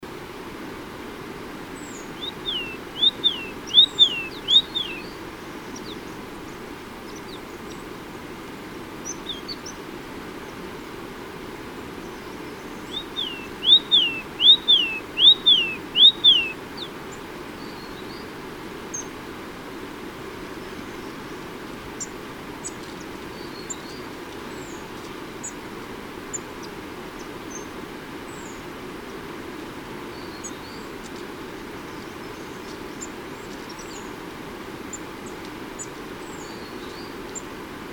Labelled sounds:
Green-backed Tit (Parus monticolus)
- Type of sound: song
- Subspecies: monticolus
- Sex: male
- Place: Mandal, Chamoli, Uttarakhand, India
- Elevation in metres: 1500
- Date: 2015-03-07 06:30